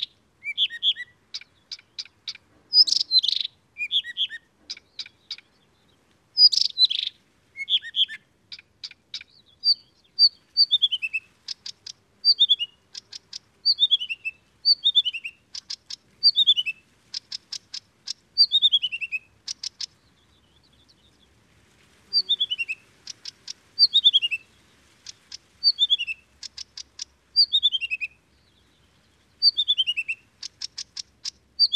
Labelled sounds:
Blyth's Reed Warbler (Acrocephalus dumetorum)
- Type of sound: song